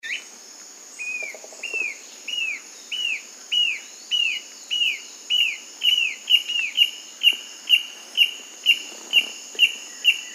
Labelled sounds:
Ihering's Antwren (Myrmotherula iheringi)
- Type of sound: song
- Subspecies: oreni
- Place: Ramal do Noca, Rio Branco, Acre, Brazil
- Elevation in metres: 200
- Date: 2015-07-16 08:35
- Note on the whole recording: In tall forest with disturbed canopy and dense bamboo thickets in understorey. Filtered below 220 Hz